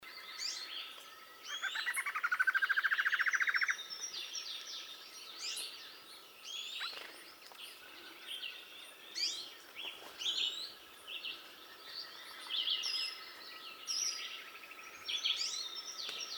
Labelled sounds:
Pectoral Antwren (Herpsilochmus pectoralis)
- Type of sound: song
- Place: Jeremoabo, BA. Fazenda Estreito, Brazil
- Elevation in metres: 280
- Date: 2004-03-26 05:43